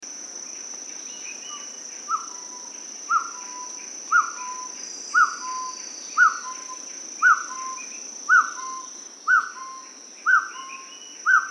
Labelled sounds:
White-cheeked Partridge (Arborophila atrogularis)
- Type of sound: call, song
- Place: Digboi Oilfields, Assam, India
- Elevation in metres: 180
- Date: 2013-04-05 09:30
- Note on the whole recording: Full song followed by a few quiet calls